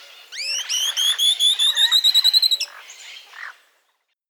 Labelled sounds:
Cinereous Becard (Pachyramphus rufus)
- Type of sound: call
- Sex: male
- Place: Mana Dulce, Cundinamarca, Colombia
- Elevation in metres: 380
- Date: 2020-05-12 07:00